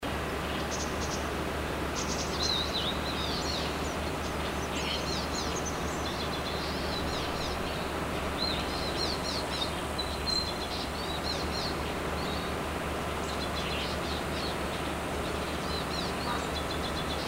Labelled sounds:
Japanese Tit (Parus minor)
- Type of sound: call
- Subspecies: commixtus
- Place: Titop Island, Cat Hai District, Hai Phong, Vietnam
- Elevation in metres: 10
- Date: 2013-04-28 06:00
- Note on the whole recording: Bird not seen. I recorded this from our boat so it is a bit distant